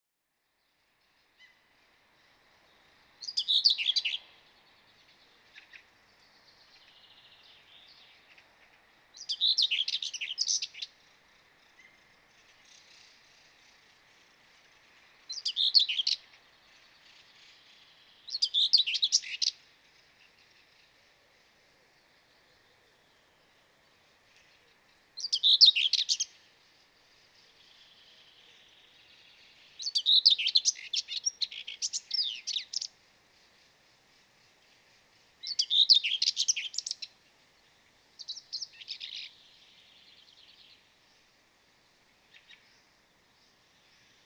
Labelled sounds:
Common Whitethroat (Curruca communis)
- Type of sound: song
- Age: adult
- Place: Britsarvet, Falun Municipality, Dalarnas län, Sweden
- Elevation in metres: 120
- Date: 2021-05-23 10:00